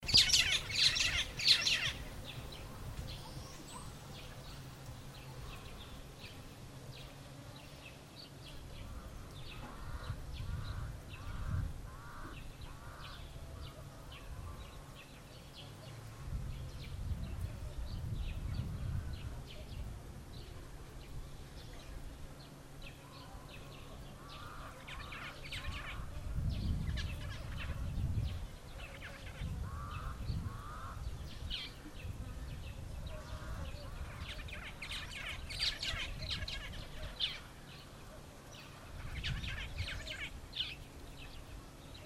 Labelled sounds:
Rüppell's Starling (Lamprotornis purpuroptera)
- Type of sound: call, song
- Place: Bujumbura, Buterere, Bujumbura Mairie, Burundi
- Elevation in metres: 800
- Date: 2013-04-14 13:30